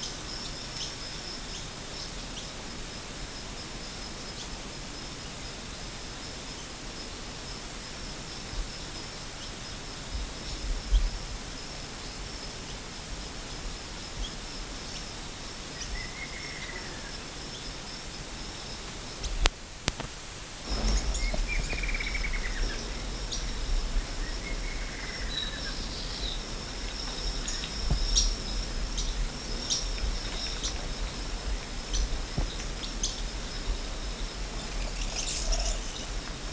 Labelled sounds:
Bahia Tyrannulet (Phylloscartes beckeri)
- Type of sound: call